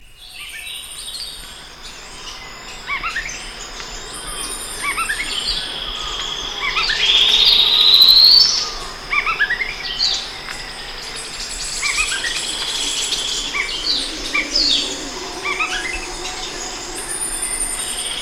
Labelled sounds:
Plain Antvireo (Dysithamnus mentalis)
- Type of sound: call
- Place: Rancho Grande area, Aragua, Venezuela
- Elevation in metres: 1200
- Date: 1995-03-25 06:15
- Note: ID certainty 100%. (Archiv. tape 16 side A track 31 seq. A)